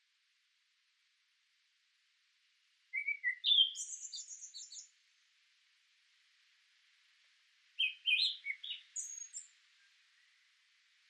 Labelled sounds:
Japanese Thrush (Turdus cardis)
- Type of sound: song